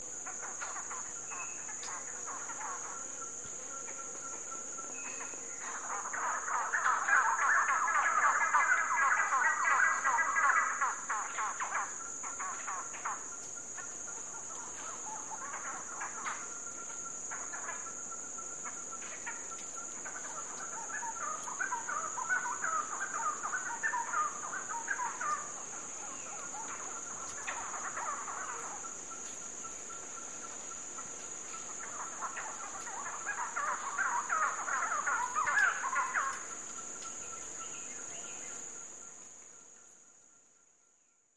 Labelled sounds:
Red-tailed Leaflove (Phyllastrephus scandens)
- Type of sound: song
- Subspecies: scandens
- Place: Forêt classée du Mont Tonkoui, Man, Montagnes District, Ivory Coast
- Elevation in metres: 1100
- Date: 2020-01-12 10:30
- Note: A family group foraging in the canopy. No water nearby